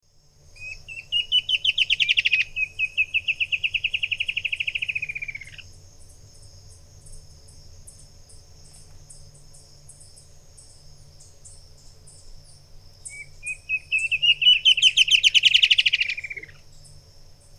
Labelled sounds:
Pygmy Antwren (Myrmotherula brachyura)
- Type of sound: song
- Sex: female, male
- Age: adult
- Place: Parauapebas, Pará, Brazil
- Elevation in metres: 240
- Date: 2022-06-24 11:45